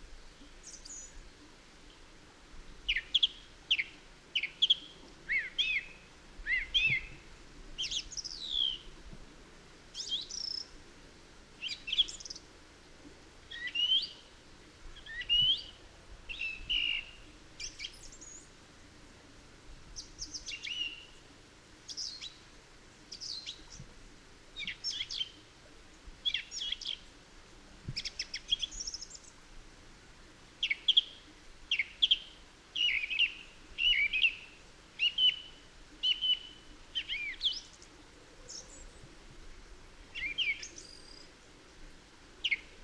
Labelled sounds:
Song Thrush (Turdus philomelos)